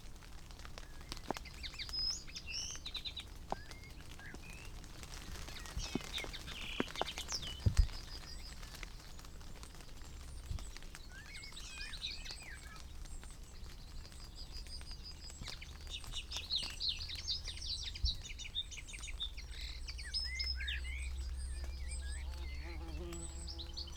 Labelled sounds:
Common Linnet (Linaria cannabina)
- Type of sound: song